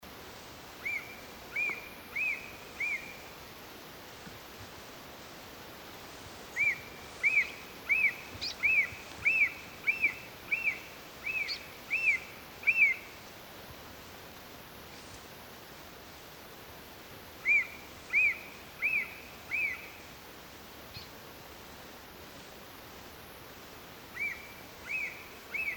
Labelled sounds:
Ornate Hawk-Eagle (Spizaetus ornatus)
- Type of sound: call
- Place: Rio Bravo Research Area, Orange Walk Dist., Belize
- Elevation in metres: 100
- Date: 1994-03-05
- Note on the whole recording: Calls from subadult-plumaged bird